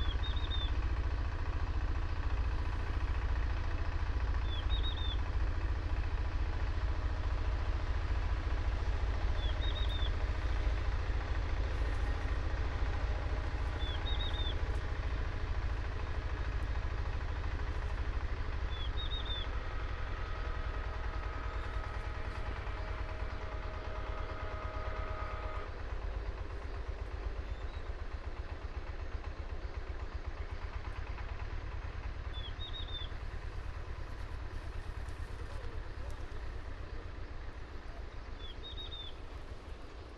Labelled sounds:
Spectacled Fulvetta (Fulvetta ruficapilla)
- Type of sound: song